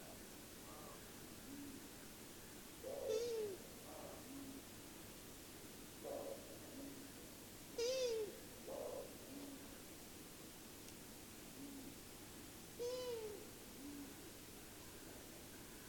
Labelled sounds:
Long-eared Owl (Asio otus)